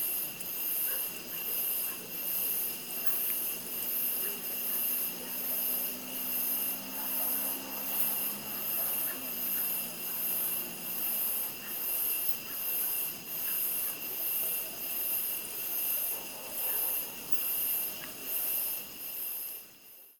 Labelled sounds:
Rusty-barred Owl (Strix hylophila)